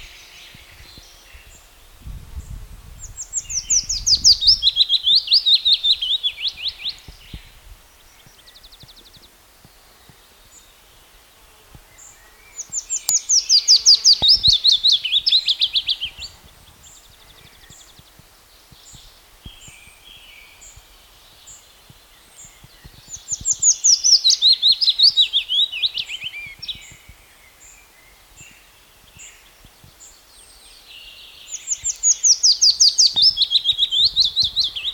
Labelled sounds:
Willow Warbler (Phylloscopus trochilus)
- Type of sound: song